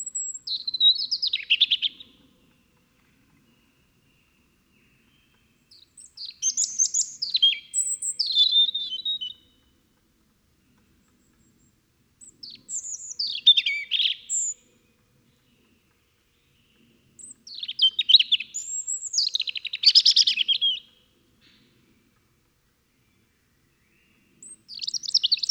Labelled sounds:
European Robin (Erithacus rubecula)
- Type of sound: song